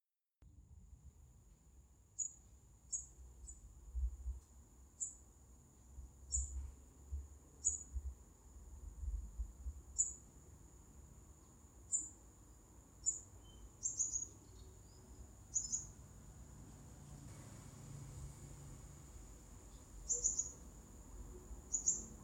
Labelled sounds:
Crimson Sunbird (Aethopyga siparaja)
- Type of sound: call
- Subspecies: siparaja
- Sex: male
- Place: Stapok area of Batu Kawa, Bahagian Kuching, Sarawak, Malaysia
- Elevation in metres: 20
- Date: 2018-10-03 08:12
- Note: A male is flitting or foraging through the undergrowth, stopping occasionally on a coconut tree. There were some disturbances from nearby roads(vehicles) which had their noises slightly reduced using Audacity